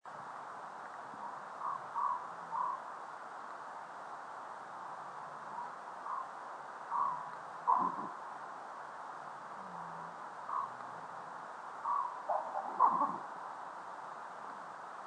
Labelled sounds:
African Scops Owl (Otus senegalensis)
- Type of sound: call
- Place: Ngorongoro Conservation Area, crater rim: Simba campsite A, Tanzania
- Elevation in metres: 2300
- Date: 2019-11-18 01:30
- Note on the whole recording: Recorded with my cell phone from my tent